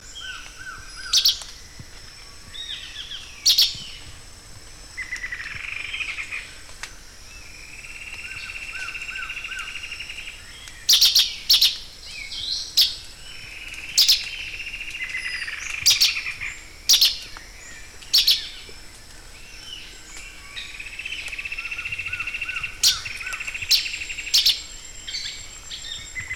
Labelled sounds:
Band-tailed Antbird (Hypocnemoides maculicauda)
- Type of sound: call
- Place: Rio Cristalino Jungle Lodge, Mato Grosso, Brazil
- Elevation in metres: 200
- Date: 2005-07-23 07:15
- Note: ID certainty 100%. (Archiv. tape 373 side B track 14 seq. C)